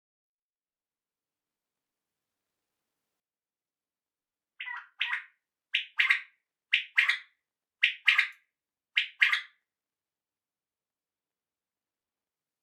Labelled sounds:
Common Quail (Coturnix coturnix)
- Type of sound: song
- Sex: male
- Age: adult
- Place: Spain
- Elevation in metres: 950
- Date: 2023-05-21 02:30
- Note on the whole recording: Bird born and bred in captivity